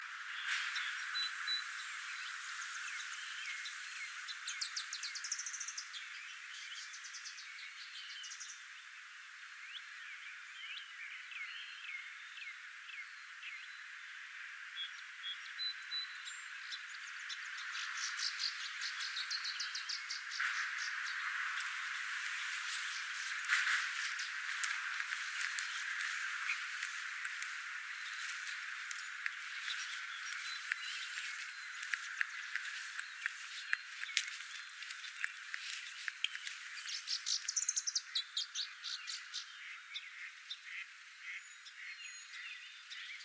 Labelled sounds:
Song Sparrow (Melospiza melodia)
- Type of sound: call
- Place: Peterborough, Peterborough County, Ontario, Canada
- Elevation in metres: 220
- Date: 2015-04-17 06:30
- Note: Trying to identify crazed chatter that rises and falls in pitch. I am pretty sure it is a Song Sparrow because I heard 'chump' notes coming from that location. Habitat is a grassy berm along a canal with a 2nd growth forest on the other side